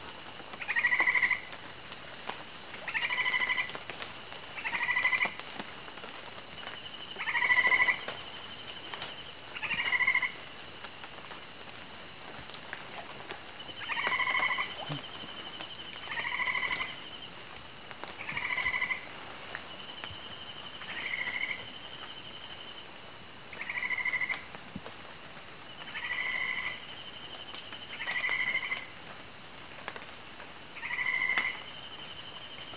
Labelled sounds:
White-crowned Tapaculo (Scytalopus atratus)
- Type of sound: song
- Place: RNA Arrierito Antioqueño, Anorí, Antioquia, Colombia
- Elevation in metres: 1800
- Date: 2018-03-05 06:30